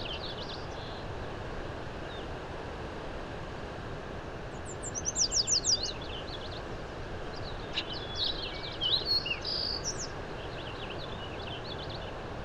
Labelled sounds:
Slate-colored Fox Sparrow (Passerella schistacea)